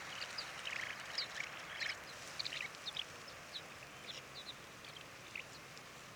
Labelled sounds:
Lapland Longspur (Calcarius lapponicus)
- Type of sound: alarm call, flight call
- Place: Arrondissement d'Abbeville (near Fort-Mahon-Plage), Somme, Hauts-de-France, France
- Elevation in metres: 10
- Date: 2023-02-04 14:00